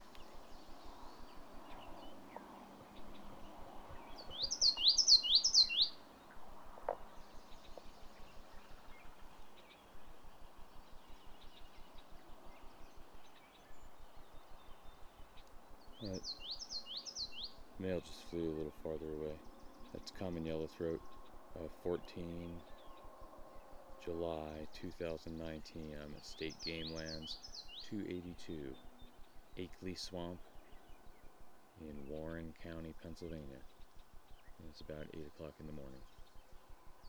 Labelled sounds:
Common Yellowthroat (Geothlypis trichas)
- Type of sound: song
- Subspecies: trichas
- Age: adult
- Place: State Game Lands 282, Warren County, Pennsylvania, United States
- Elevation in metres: 380
- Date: 2019-07-14 08:00